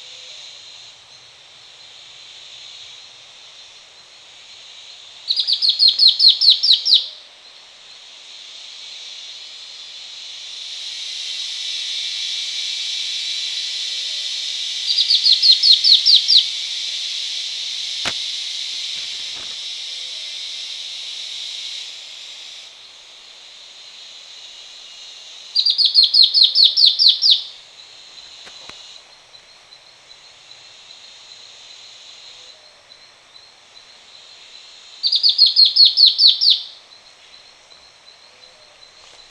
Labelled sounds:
Black-throated Antbird (Myrmophylax atrothorax)
- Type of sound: song